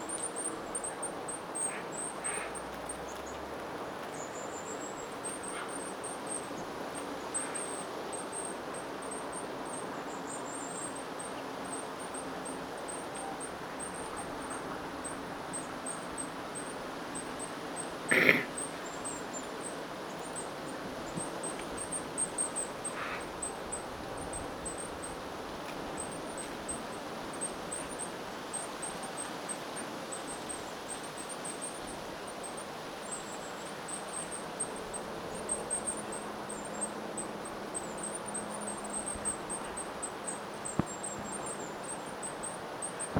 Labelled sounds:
Goldcrest (Regulus regulus)
- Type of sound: call